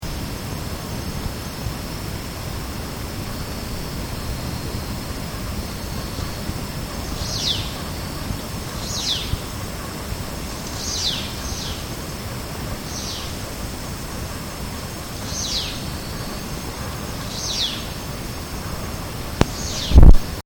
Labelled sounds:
White-tailed Monarch (Symposiachrus leucurus)
- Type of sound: song
- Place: Har, Kai Besar, Moluccas, Indonesia
- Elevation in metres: 120
- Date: 1994-04-26 12:31